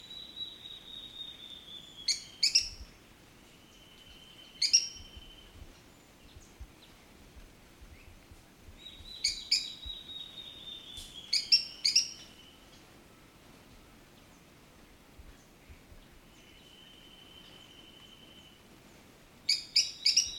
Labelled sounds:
White-bellied Tody-Tyrant (Hemitriccus griseipectus)
- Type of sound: song
- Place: Canaã dos Carajás, State of Pará, Brazil
- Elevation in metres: 600
- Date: 2022-03-26 08:00